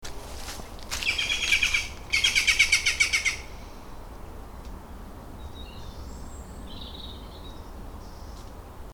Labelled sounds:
European Green Woodpecker (Picus viridis)
- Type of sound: alarm call
- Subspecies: viridis
- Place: Send, Surrey, England, United Kingdom
- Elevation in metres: 25